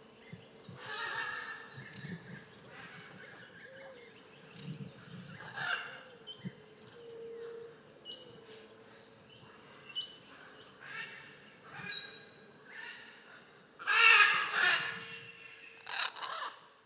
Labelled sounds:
Military Macaw (Ara militaris)
- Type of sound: call